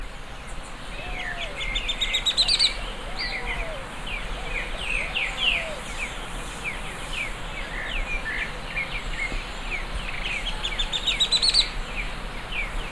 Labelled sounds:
Mouse-colored Tyrannulet (Phaeomyias murina)
- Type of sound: song
- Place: Guataparo area, Carabobo, Venezuela
- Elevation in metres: 500
- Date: 1995-05-07 08:00
- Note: ID certainty 100%. (Archiv. tape 17 side B track 7 seq. A)